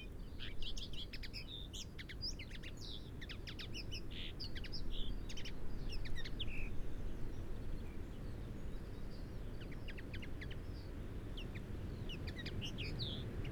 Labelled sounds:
Common Linnet (Linaria cannabina)
- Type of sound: song